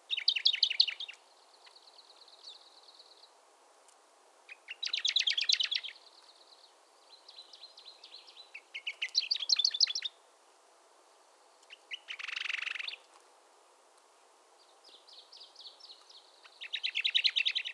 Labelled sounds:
Radde's Warbler (Phylloscopus schwarzi)
- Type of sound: song